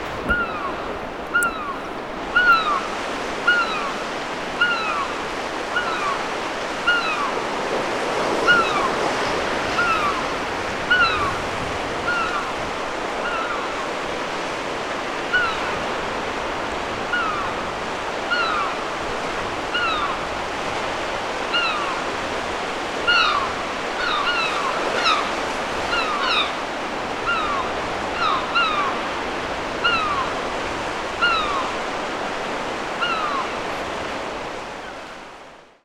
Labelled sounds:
European Herring Gull (Larus argentatus)
- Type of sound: call, flight call
- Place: Goulien, Finistere, Brittany, France
- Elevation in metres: 20
- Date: 2022-07-15 10:30
- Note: Réserve du Cap Sizun. These birds are flying along the cliffs over the ocean